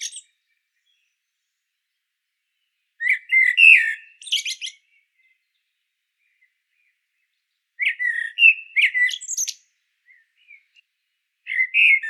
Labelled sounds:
Common Blackbird (Turdus merula)
- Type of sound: song